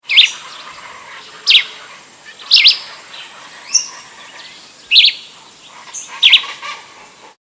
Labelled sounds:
Yellow-green Vireo (Vireo flavoviridis)
- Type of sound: call
- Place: Mexico Estacion biologica de Chamela, Jalisco, Mexico
- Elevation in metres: 55
- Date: 2011-05-31 8:45